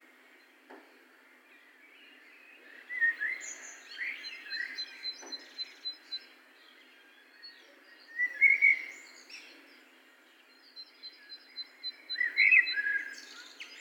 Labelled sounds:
Common Blackbird (Turdus merula)
- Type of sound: song
- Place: Bobingen / Schwettinger -in Bayern, Germany
- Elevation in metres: 516
- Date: 2021-05-13